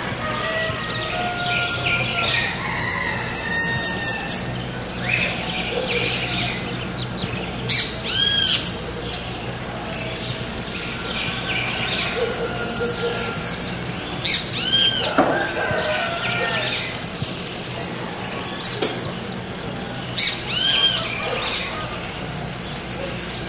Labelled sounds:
Plain-bellied Emerald (Chrysuronia leucogaster)
- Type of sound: song